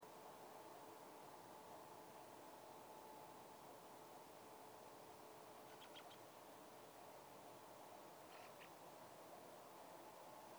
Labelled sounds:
Ring Ouzel (Turdus torquatus)
- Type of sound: nocturnal flight call
- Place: Monument A Georges Brugmann (near Jette), Bruxelles, Belgium
- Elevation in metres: 40
- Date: 2019-10-22 02:26
- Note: NFC-recording I doubt between Ring Ouzel and Fieldfare. Sounds more like RIng Ouzel and the time of the day (=night) is probably also more likely for a Ring Ouzel